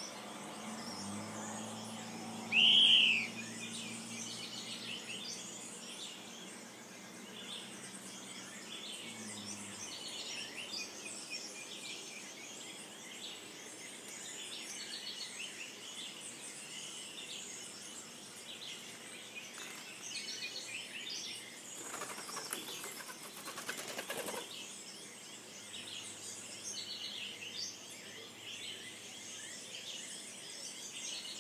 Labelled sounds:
Yellow-bellied Elaenia (Elaenia flavogaster)
- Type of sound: call